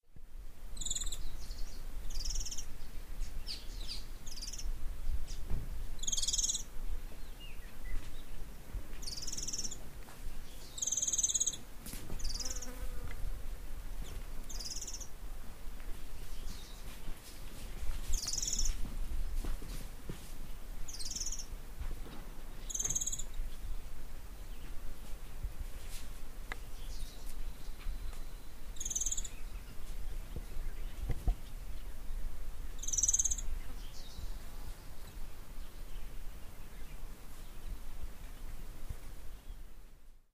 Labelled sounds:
Abyssinian White-eye (Zosterops abyssinicus)
- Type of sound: call
- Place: Ayn Hamran, Dhofar, Oman
- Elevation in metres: 90
- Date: 2014-12-05 10:00
- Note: Two feeding in overhead tree and coming close in response to pishing